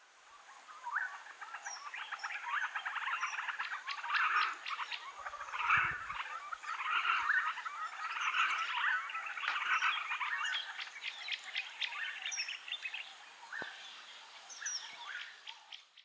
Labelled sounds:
Black Crake (Zapornia flavirostra)
- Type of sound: call
- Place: Sandicoly (palmeraie), Fatick, Senegal
- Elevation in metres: 5
- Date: 2017-06-18 08:00